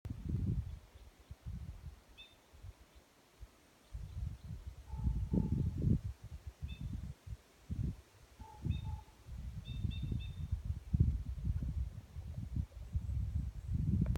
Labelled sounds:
Two-barred Crossbill (Loxia leucoptera)
- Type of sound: call
- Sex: female
- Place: Ronneby Municipality, Blekinge län, Sweden
- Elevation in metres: 10
- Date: 2017-07-31 10:00
- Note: Trumpet call